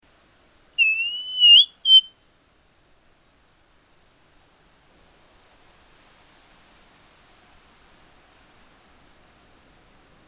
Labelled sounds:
Northern Schiffornis (Schiffornis veraepacis)
- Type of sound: song
- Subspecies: veraepacis
- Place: Las Heliconias Lodge, Volcan Tenorio, Alajuela, Costa Rica
- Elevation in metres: 800
- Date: 2011-02-21 14:50
- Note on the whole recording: natural vocalization; heavy background noise from wind gusts